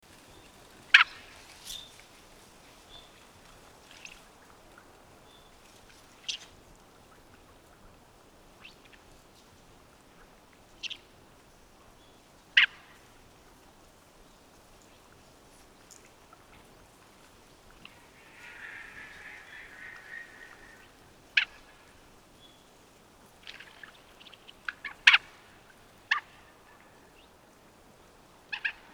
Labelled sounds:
Mandarin Duck (Aix galericulata)
- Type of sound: call, display
- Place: Myogi-ko Reservoir, Gunma Prefecture, Japan
- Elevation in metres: 420
- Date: 2013-12-17 07:00
- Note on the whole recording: natural vocalization; various calls during display from the same group of birds as in XC191329. Most of the calls on this cut made by a single male